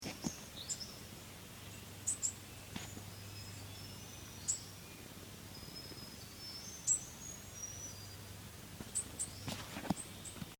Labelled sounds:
Striated Thornbill (Acanthiza lineata)
- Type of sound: call
- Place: Bellawongarah, NSW, Australia
- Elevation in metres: 420
- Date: 2011-12-15 09:52
- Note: Responded to squeaking noises